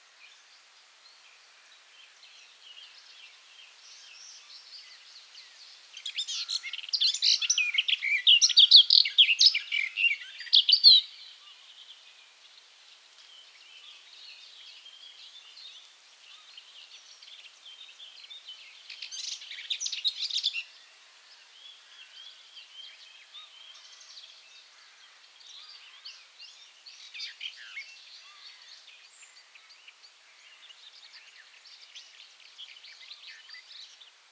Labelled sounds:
Garden Warbler (Sylvia borin)
- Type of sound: song